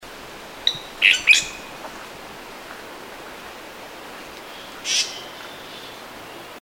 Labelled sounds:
Streak-breasted Honeyeater (Territornis reticulata)
- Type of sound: song
- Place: Bipolo, Timor Barat, Indonesia
- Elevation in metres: 30
- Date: 2015-06-23 09:00